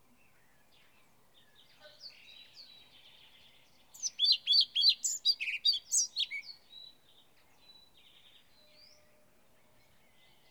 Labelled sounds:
European Pied Flycatcher (Ficedula hypoleuca)
- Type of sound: song